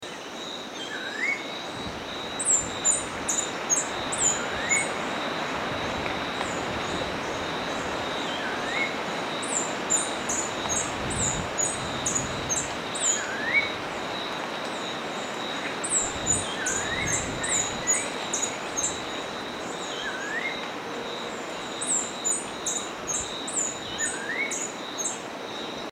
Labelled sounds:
Clay-colored Thrush (Turdus grayi)
- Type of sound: call
- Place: Las Heliconias Lodge, Volcan Tenorio, Alajuela, Costa Rica
- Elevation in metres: 550
- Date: 2019-07-17 07:00